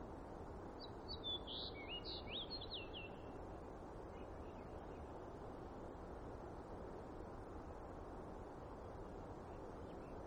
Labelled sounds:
Red Fox Sparrow (Passerella iliaca)
- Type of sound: song